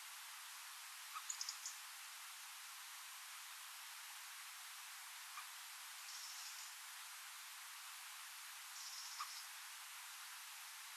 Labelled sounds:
European Robin (Erithacus rubecula)
- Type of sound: call